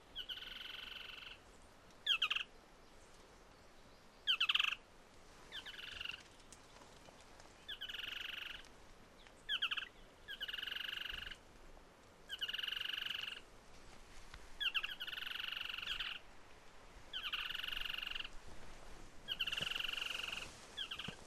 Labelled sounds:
Tschudi's Tapaculo (Scytalopus acutirostris)
- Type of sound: call